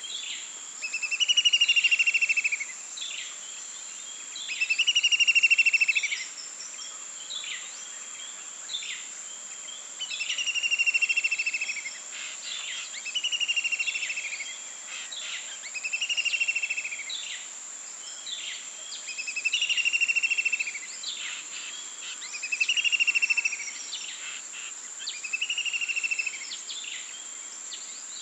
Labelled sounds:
White-throated Kingfisher (Halcyon smyrnensis)
- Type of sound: song